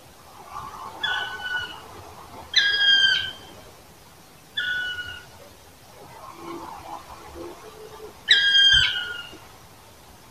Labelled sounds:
Black Woodpecker (Dryocopus martius)